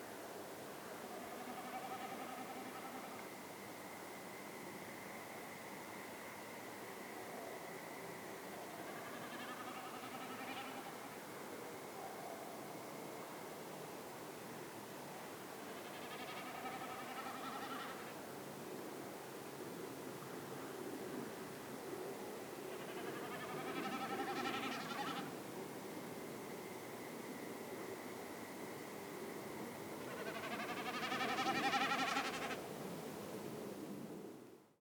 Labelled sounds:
Common Snipe (Gallinago gallinago)